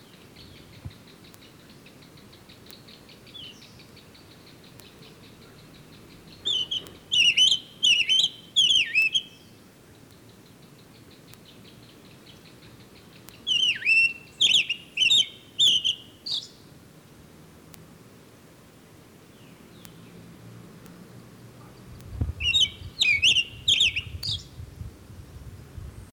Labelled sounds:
Plumbeous-backed Thrush (Turdus reevei)
- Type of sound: song